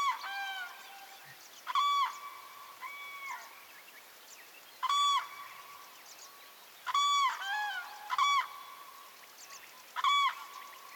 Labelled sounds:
Common Crane (Grus grus)